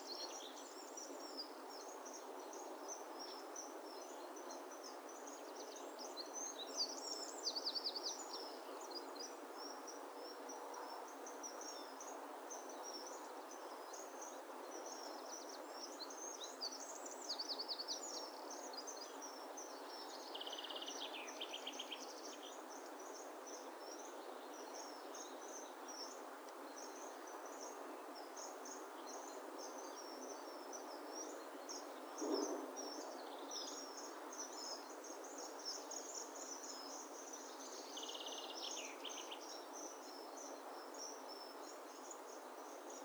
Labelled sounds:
Common Kingfisher (Alcedo atthis)